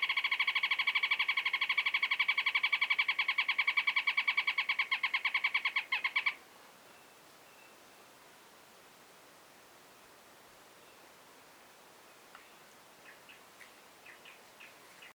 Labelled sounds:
Ash-colored Tapaculo (Myornis senilis)